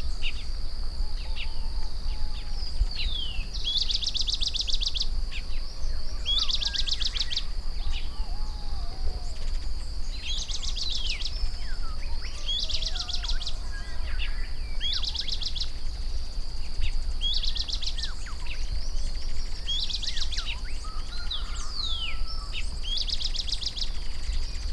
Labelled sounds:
Bran-colored Flycatcher (Myiophobus fasciatus)
- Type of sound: subsong